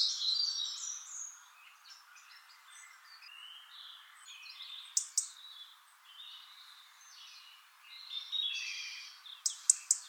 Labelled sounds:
European Robin (Erithacus rubecula)